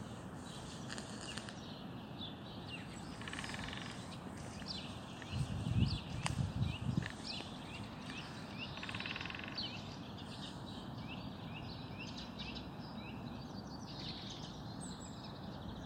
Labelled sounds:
Great Spotted Woodpecker (Dendrocopos major)
- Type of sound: drumming